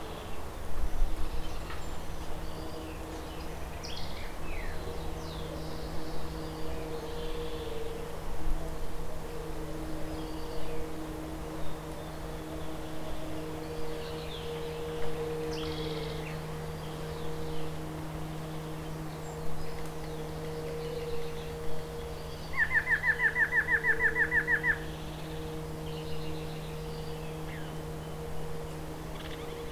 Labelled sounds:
Variable Antshrike (Thamnophilus caerulescens)
- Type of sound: song